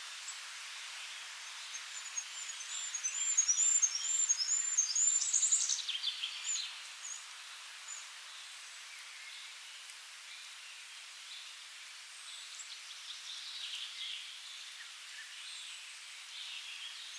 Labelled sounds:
Goldcrest (Regulus regulus)
- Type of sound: song